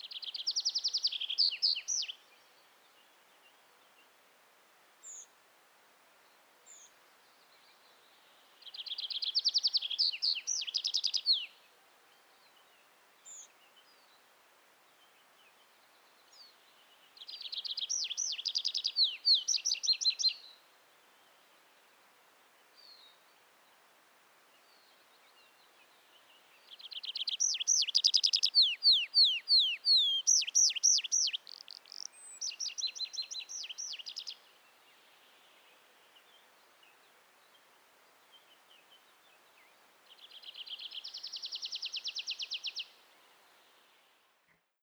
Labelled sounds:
Tree Pipit (Anthus trivialis)
- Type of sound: song